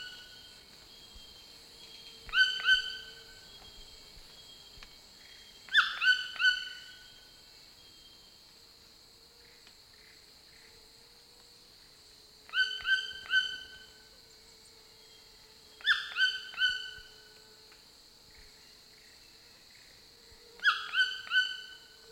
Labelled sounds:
White-throated Toucan (Ramphastos tucanus)